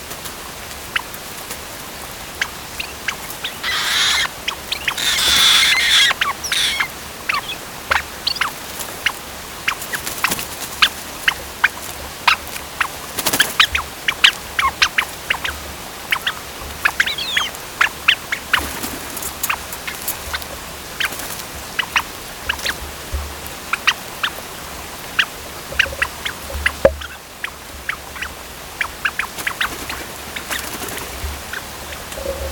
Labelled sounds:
Siberian Jay (Perisoreus infaustus)
- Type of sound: call